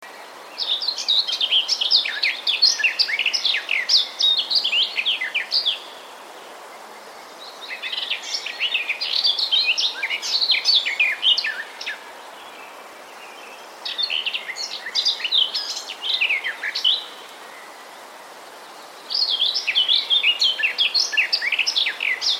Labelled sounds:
Garden Warbler (Sylvia borin)
- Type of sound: song
- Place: Jerikonmäki, Kirkkonummi, Uusimaa, Finland
- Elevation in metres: 40
- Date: 2015-05-23 05:43